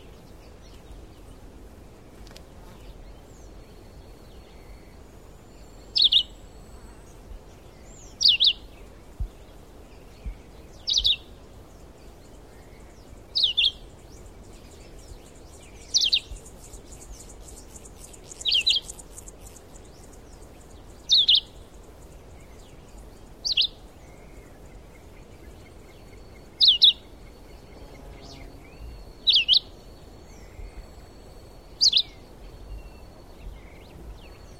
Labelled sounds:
Chivi Vireo (Vireo chivi)
- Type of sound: song